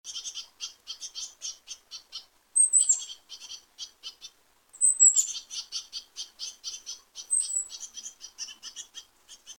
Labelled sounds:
Black-crested Titmouse (Baeolophus atricristatus)
- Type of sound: call
- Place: La Estanzuela, Monterrey, Nuevo León, Mexico
- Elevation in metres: 750
- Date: 2024-01-06 10:49